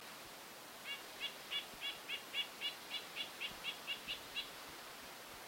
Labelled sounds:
Red-breasted Nuthatch (Sitta canadensis)
- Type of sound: song
- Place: Northern Bruce Peninsula (near Miller Lake), Bruce County, Ontario, Canada
- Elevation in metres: 180
- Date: 2017-05-15 05:30